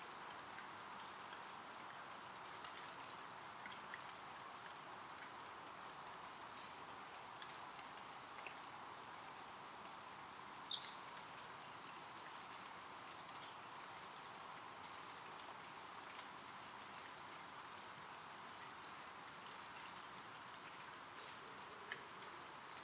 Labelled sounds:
Ortolan Bunting (Emberiza hortulana)
- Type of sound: nocturnal flight call
- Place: Kalmthout, Antwerpen, Vlaanderen, Belgium
- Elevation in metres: 20
- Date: 2020-08-30 02:00